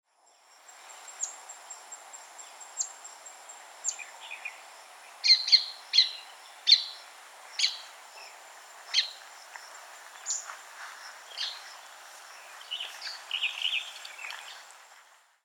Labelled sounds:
Black Bulbul (Hypsipetes leucocephalus)
- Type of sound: call
- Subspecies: leucocephalus
- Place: Tianzhu Mountain Forest Park, Xiamen, Fujian, China
- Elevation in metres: 60
- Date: 2020-07-31 15:30